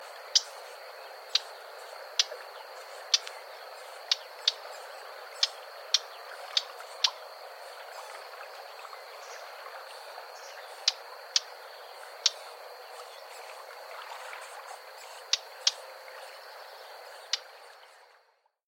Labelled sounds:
Marsh Warbler (Acrocephalus palustris)
- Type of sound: call
- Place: Flughafen Belpmoos, Bern, Switzerland
- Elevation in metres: 500
- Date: 2016-06-06 19:30